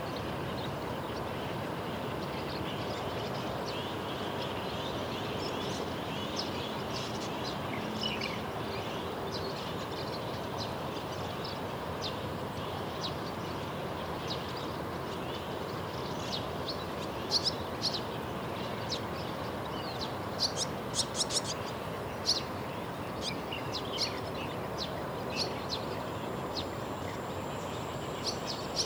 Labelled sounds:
Barn Swallow (Hirundo rustica)